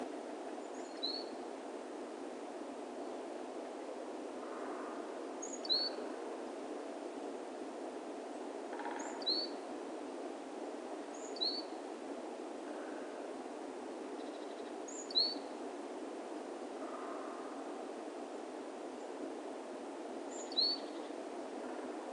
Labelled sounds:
Great Tit (Parus major)
- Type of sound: song
- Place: Siebentischwald, Augsburg, Bavarian Swabia, Bavaria(negra I), Germany
- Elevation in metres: 500
- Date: 2016-01-20 08:00